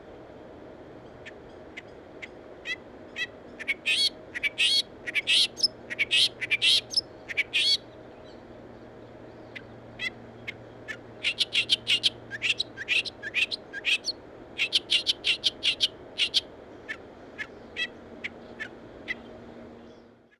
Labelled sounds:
Clamorous Reed Warbler (Acrocephalus stentoreus)
- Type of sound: song